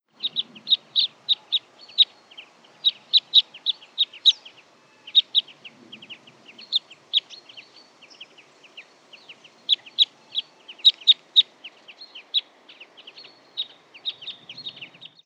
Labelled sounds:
Parrot Crossbill (Loxia pytyopsittacus)
- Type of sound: flight call
- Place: Holmögadd, Västerbottens län, Sweden
- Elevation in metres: 0
- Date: 2022-09-28 08:00